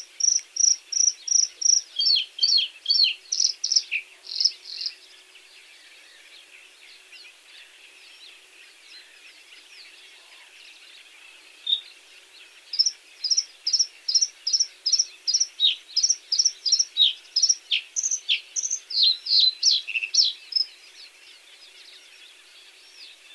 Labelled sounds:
Bluethroat (Luscinia svecica)
- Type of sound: song